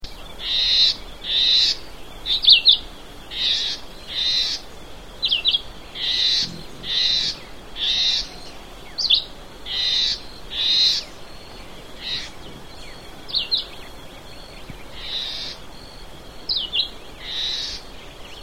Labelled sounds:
Chivi Vireo (Vireo chivi)
- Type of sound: alarm call, song, alarm calls and song
- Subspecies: chivi
- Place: Along road down to the Río Khatu; near Inquisivi, La Paz 2050 -, Bolivia
- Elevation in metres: 2900
- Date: 1994-02-02 6:30